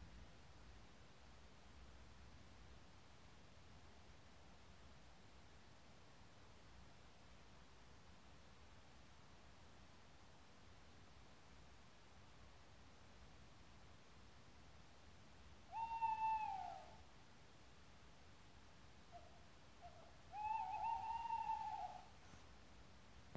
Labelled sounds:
Tawny Owl (Strix aluco)
- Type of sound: song